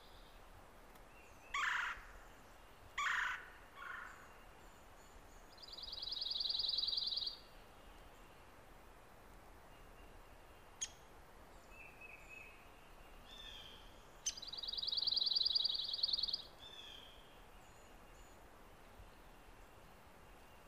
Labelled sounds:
Pine Warbler (Setophaga pinus)
- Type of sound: song